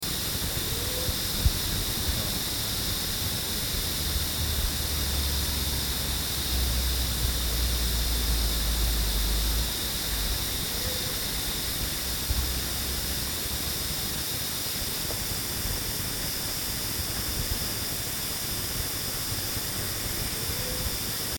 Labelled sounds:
Scarlet-breasted Fruit Dove (Ptilinopus bernsteinii)
- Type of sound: call
- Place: Halmahera, Indonesia
- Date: 1995-04-09